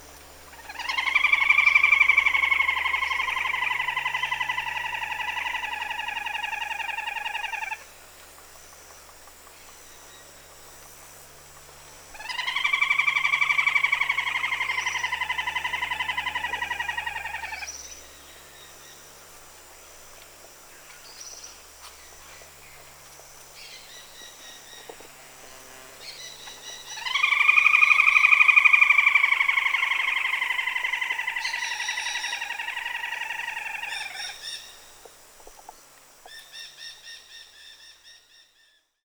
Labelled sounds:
Black-banded Crake (Laterallus fasciatus)
- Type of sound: canto